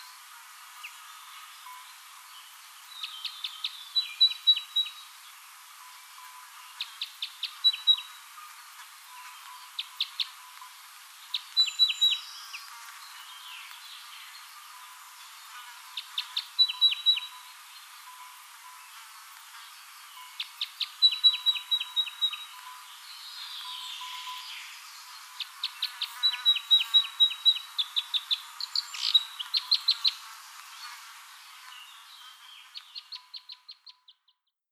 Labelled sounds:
Red Crossbill (Loxia curvirostra)
- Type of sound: song